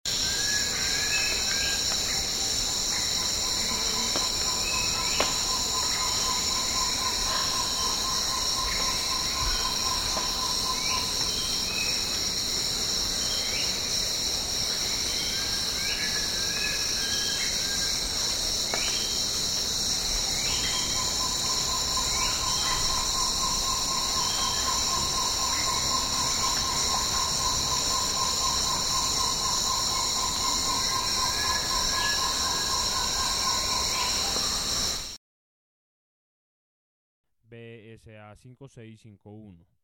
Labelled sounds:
Black-tailed Trogon (Trogon melanurus)
- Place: PNN Chiribiquete, cunaré- Amú, Colombia
- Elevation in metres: 350
- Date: 2001-01-02